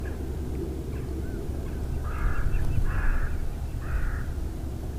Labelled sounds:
Carrion Crow (Corvus corone)
- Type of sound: call
- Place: 's-Gravenzande, Westland, Zuid-Holland, Netherlands
- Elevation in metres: 0
- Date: 2021-06-12 21:01